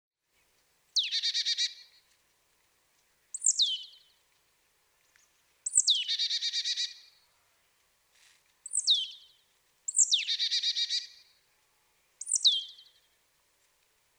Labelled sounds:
Marsh Tit (Poecile palustris)
- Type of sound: call
- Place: Schleinikon, Baden District, Zürich, Switzerland
- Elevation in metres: 850
- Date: 2016-12-30 12:30